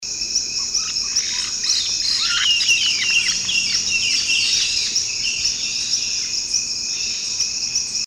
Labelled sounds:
White-bellied Parrot (Pionites leucogaster)
- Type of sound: call
- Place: Reserva Extrativista Alto Juruá. Foz do Tejo, Brazil
- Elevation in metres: 220
- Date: 1999-09-30 07:30
- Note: terra firme forest - group of about 6 birds, taking flight from high up in a bare emergent